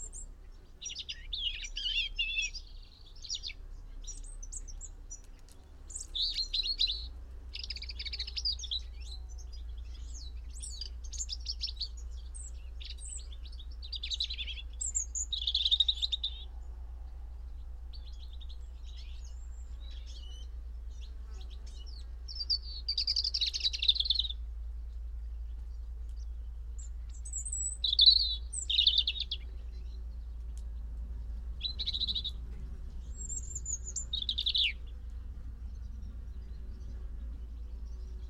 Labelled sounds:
European Robin (Erithacus rubecula)
- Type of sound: song